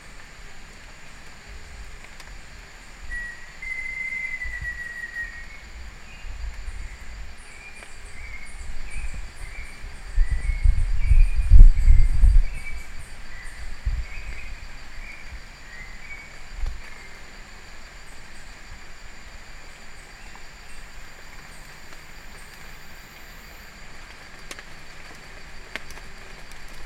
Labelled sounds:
Black-faced Antthrush (Formicarius analis)
- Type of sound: song